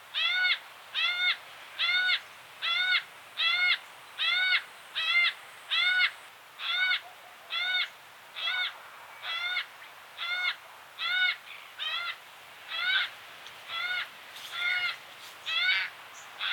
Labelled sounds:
Yellow-tailed Black Cockatoo (Zanda funerea)
- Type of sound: begging call